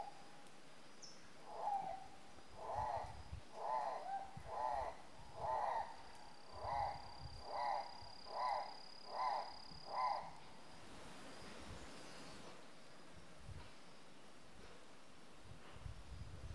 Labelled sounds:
Schalow's Turaco (Tauraco schalowi)
- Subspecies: schalowi
- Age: adult
- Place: Dzalanyama Forest Reserve, Filimoni, Lilongwe, Central Region, Malawi
- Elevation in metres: 1300
- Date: 2015-08-14 07:11
- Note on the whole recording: Recording not filtered but amplified. Bird seen, and responded (enthusiastically) to playback of this recording. Location approximate, I'm afraid I can't remember where exactly in the reserve this was recorded and I can't find my notes either